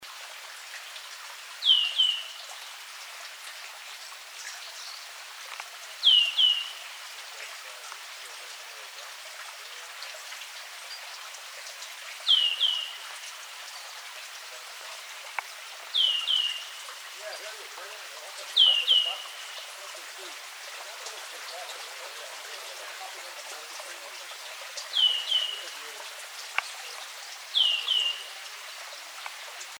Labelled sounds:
White-collared Jay (Cyanolyca viridicyanus)
- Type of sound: call
- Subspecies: viridicyanus
- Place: Chuspipata, La Paz, Bolivia
- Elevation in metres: 3000
- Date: 2008-09-19 09:30
- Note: Natural calls from a bird downslope from road in humid temperate forest on steep slopes